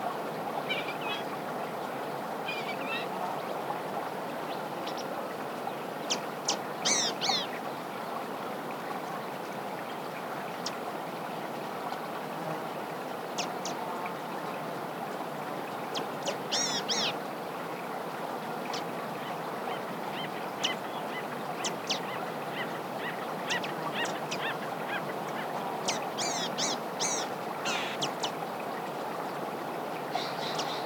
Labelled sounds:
Blue-grey Gnatcatcher (Polioptila caerulea)